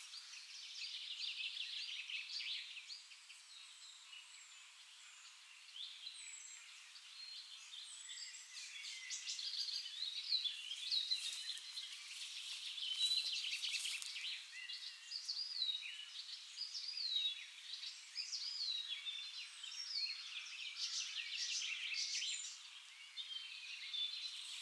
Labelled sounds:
Icterine Warbler (Hippolais icterina)
- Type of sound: song